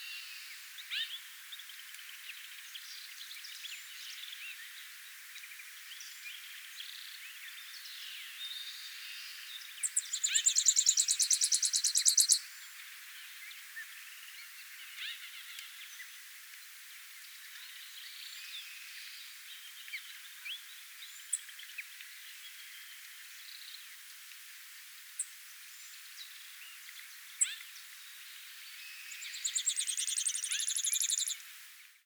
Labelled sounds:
Grassland Yellow Finch (Sicalis luteola)
- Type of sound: song